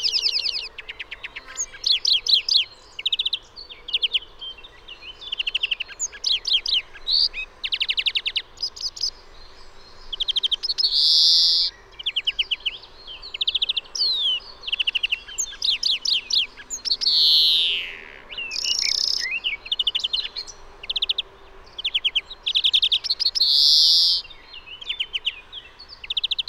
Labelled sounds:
European Greenfinch (Chloris chloris)
- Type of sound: song